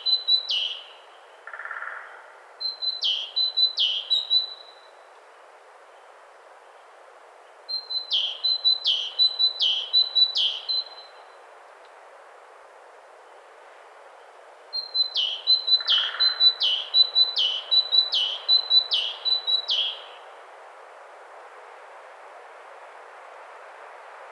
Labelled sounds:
Great Tit (Parus major)
- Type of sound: song